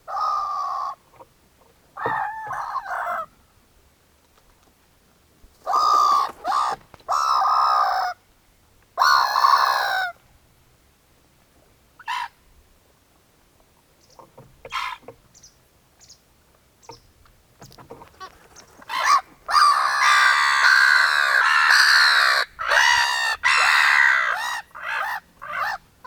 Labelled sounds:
Black-headed Gull (Chroicocephalus ridibundus)